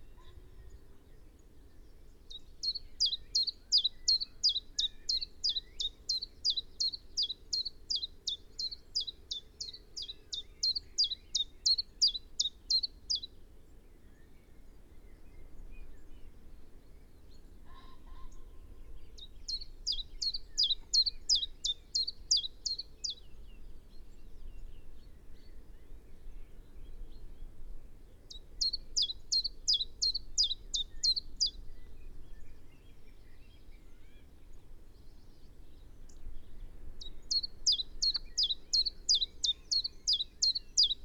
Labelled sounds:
Common Chiffchaff (Phylloscopus collybita)
- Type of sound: song